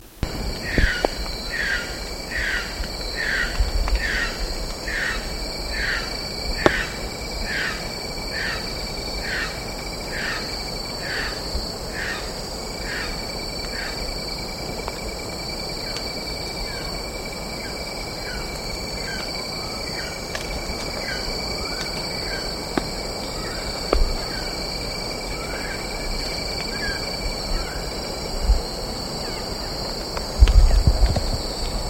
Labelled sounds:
Sulawesi Masked Owl (Tyto rosenbergii)
- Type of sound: call
- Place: Sulawesi; Lore Lindu NP, near Kamarora, at the edge of the park, Indonesia
- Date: 2000-04-07
- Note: Previously published on AVoCet as AV5704. Certainty: slightly less than 100%. ID determined by: not specifically indicated; recordist normally sees birds recorded and indicates if any question. GPS: Xeno-canto